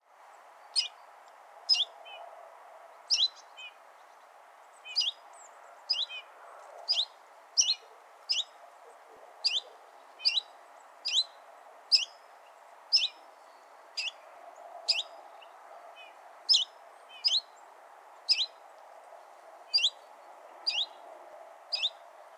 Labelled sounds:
Common Chiffchaff (Phylloscopus collybita)
- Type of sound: call
- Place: Obbola, Umeå, Västerbottens län, Sweden
- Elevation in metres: 10
- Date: 2018-10-17 07:30